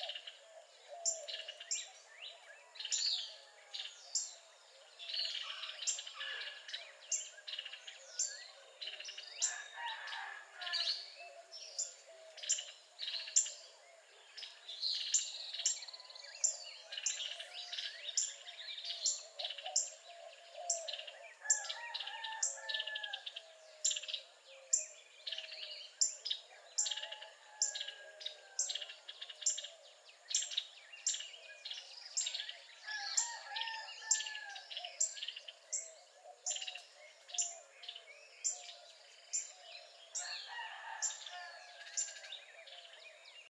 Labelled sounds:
Summer Tanager (Piranga rubra)
- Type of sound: call